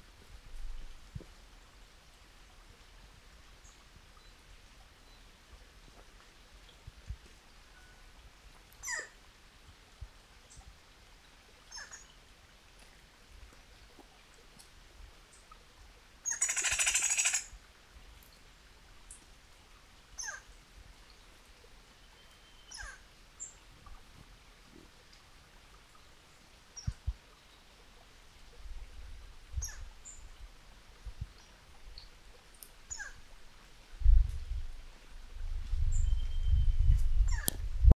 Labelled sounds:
Powerful Woodpecker (Campephilus pollens)